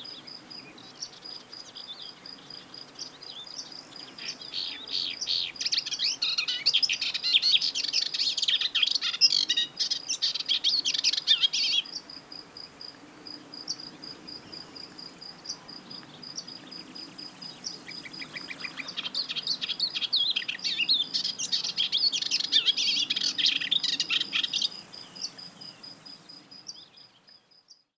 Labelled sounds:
Melodious Warbler (Hippolais polyglotta)
- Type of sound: song